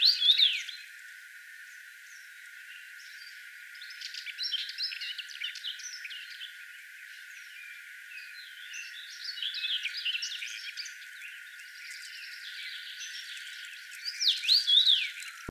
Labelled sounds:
Common Rosefinch (Carpodacus erythrinus)
- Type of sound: song